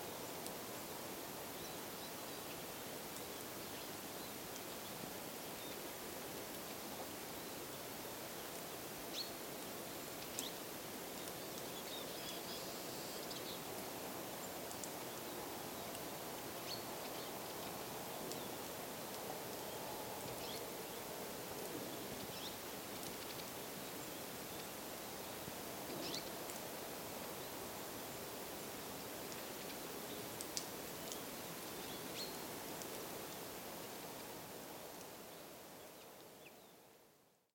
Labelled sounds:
Eurasian Siskin (Spinus spinus)